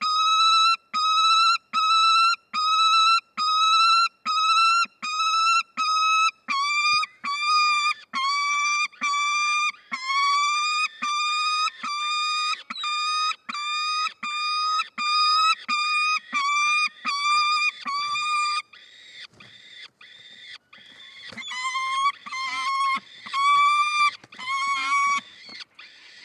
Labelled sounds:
Peregrine Falcon (Falco peregrinus)
- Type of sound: call